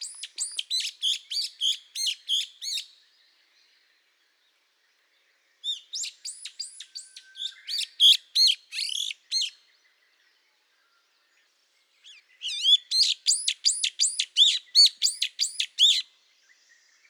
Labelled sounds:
Brown-eared Bulbul (Hypsipetes amaurotis)
- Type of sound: call
- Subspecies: amaurotis
- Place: Miyakejima--Tairo-ike, Japan
- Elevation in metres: 20
- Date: 2009-06-08 09:00
- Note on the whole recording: One in evergreen broadleaf woodland with good understorey. Normalised, 12dB HP 1kHz